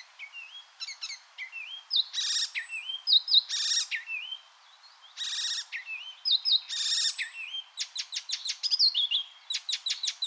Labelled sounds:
Icterine Warbler (Hippolais icterina)
- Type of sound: song